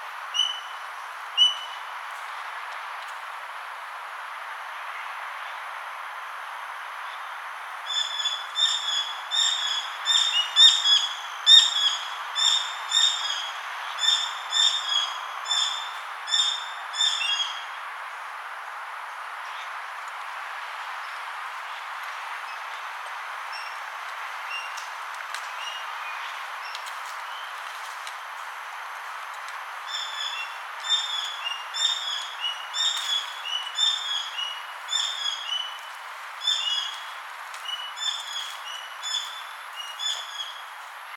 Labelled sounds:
Collared Kingfisher (Todiramphus chloris)
- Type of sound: call